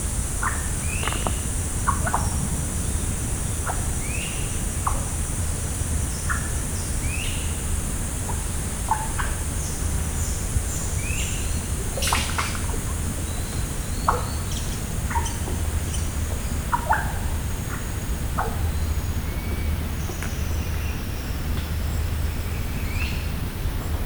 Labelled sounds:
Chestnut-headed Oropendola (Psarocolius wagleri)
- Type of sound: song